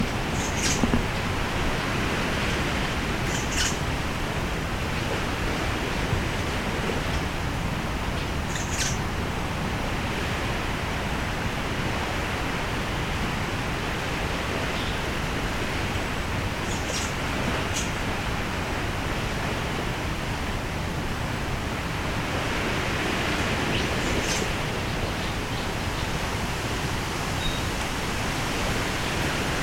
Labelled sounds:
Island Monarch (Monarcha cinerascens)
- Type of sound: call, song
- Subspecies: perpallidus
- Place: Tsoilik, New Hanover, Papua New Guinea
- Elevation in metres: 10
- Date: 2014-02-18 14:00
- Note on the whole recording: Bird seen well near clearing in understory